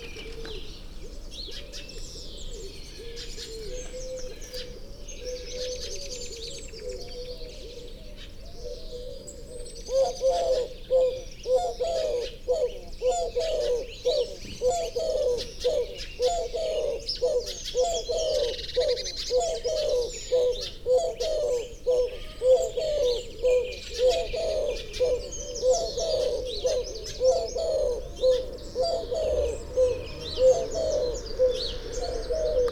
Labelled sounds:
Eurasian Collared Dove (Streptopelia decaocto)